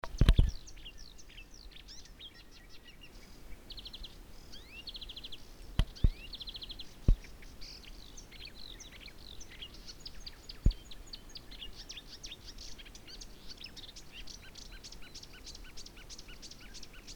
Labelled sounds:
Marsh Warbler (Acrocephalus palustris)
- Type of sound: song
- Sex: male
- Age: adult
- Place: Nyköping--Brandholmens reningsverk, Sweden
- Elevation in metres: 2
- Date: 2020-06-01 01:22